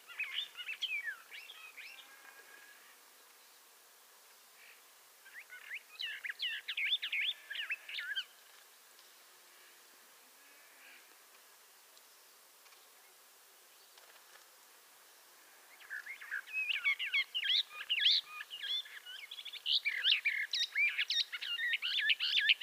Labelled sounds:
Grey Thrasher (Toxostoma cinereum)
- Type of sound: song